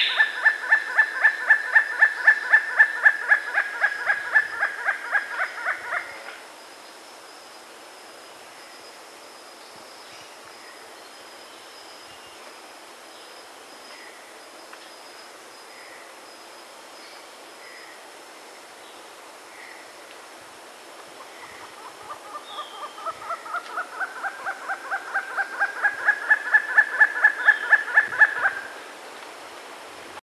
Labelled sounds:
White-collared Kite (Leptodon forbesi)
- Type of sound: song